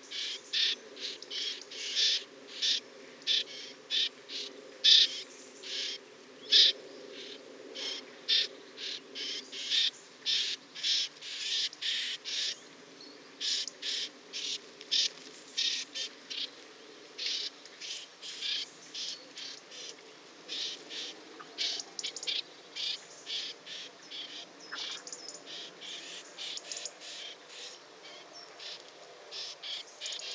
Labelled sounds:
Marsh Warbler (Acrocephalus palustris)
- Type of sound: begging call